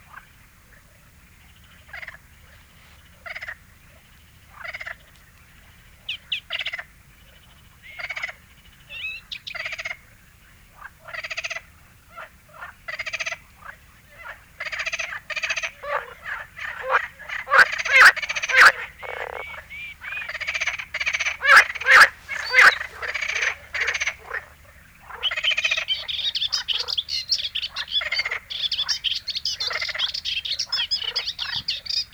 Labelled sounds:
Moustached Warbler (Acrocephalus melanopogon)
- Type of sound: song